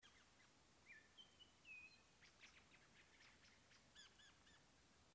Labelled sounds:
Naumann's Thrush (Turdus naumanni)
- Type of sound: call, song
- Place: Arkharinsky District, Amurskaya oblast', Russian Federation
- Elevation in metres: 110
- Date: 2019-04-14 19:00
- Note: few tens of individuals flying in the forest at the sunset